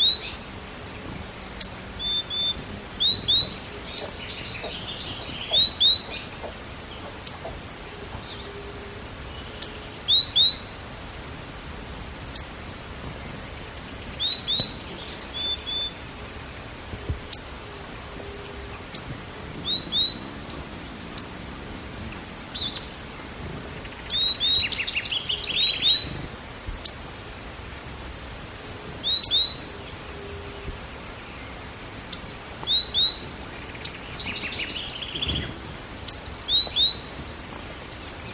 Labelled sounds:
Purple-throated Euphonia (Euphonia chlorotica)
- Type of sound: call